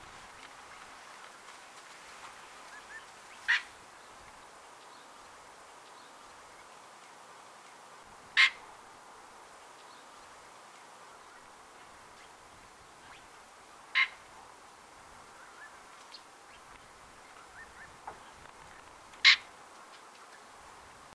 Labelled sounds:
Southern Black Korhaan (Afrotis afra)
- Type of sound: call